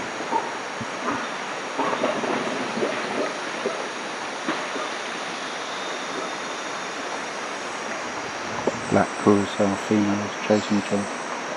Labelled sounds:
Great Curassow (Crax rubra)